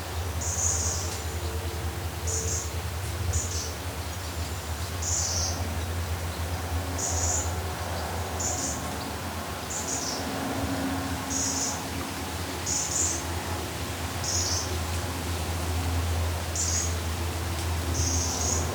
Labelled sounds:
European Robin (Erithacus rubecula)
- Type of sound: call